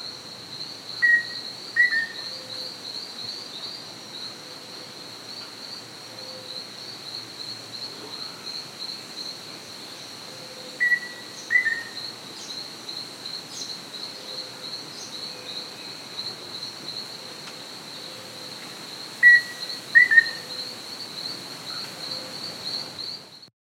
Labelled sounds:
Black-faced Antthrush (Formicarius analis)
- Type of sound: song